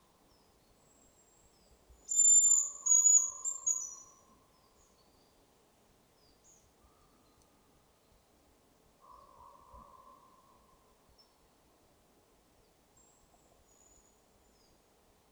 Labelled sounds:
Hazel Grouse (Tetrastes bonasia)
- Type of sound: song
- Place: Bäcksjön, Umeå, Västerbottens län, Sweden
- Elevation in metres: 70
- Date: 2017-08-23 08:00